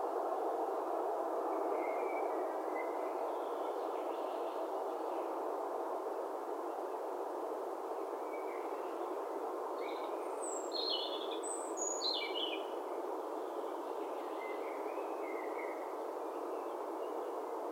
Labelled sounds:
European Robin (Erithacus rubecula)
- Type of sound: song